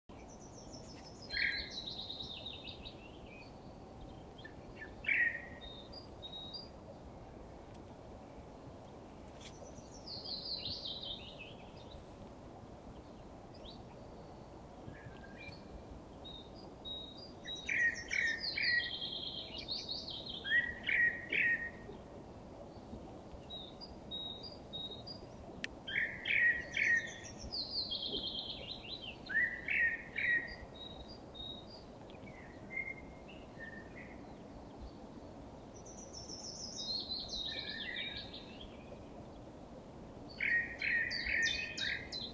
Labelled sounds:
Ring Ouzel (Turdus torquatus)
- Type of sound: song
- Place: Dahme-Spreewald (near Heidesee), Brandenburg, Germany
- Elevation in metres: 50
- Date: 2016-04-27 07:25